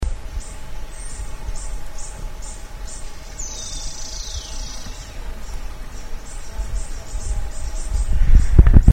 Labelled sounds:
White-sided Flowerpiercer (Diglossa albilatera)
- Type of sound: song
- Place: Rogitama (Reserva Principe de Arcabuco), Colombia
- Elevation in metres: 2200
- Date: 2008-10-31 03:15